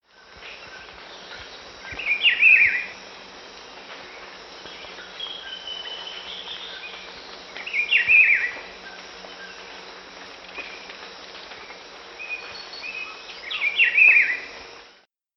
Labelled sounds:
Rufous-browed Peppershrike (Cyclarhis gujanensis)
- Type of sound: song
- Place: BDFFP, Amazonas state, Brazil
- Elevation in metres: 110